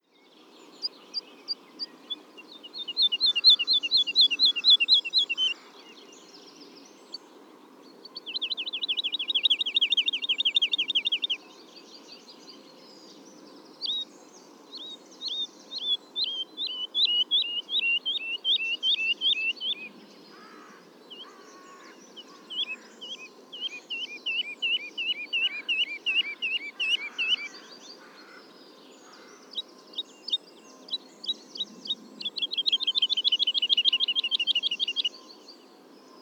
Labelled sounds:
Woodlark (Lullula arborea)
- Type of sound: song
- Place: Barchem, Lochem, Gelderland, Netherlands
- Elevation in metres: 10
- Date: 2018-03-11 09:00